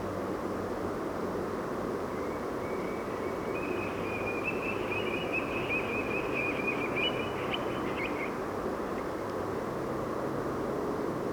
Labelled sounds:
Eurasian Stone-curlew (Burhinus oedicnemus)
- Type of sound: nocturnal flight call
- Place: Avignon, Vaucluse, Provence-Alpes-Côte d'Azur, France
- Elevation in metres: 20
- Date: 2021-03-29 21:18